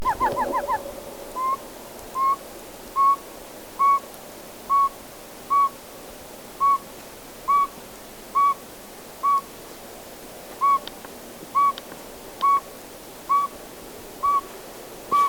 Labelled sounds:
Northern Pygmy Owl (Glaucidium californicum)
- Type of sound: call
- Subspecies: pinicola
- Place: Sedona, Yavapai County, Arizona, United States
- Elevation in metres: 1600
- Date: 2015-02-12 18:00